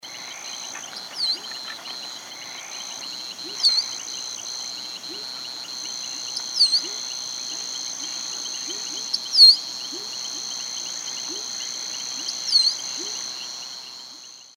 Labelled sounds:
Spot-tailed Nightjar (Hydropsalis maculicaudus)
- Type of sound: song
- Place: Parque Nacional da Serra do Cipó, Minas Gerais State, Brazil
- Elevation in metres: 1200
- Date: 2002-10-28 18:20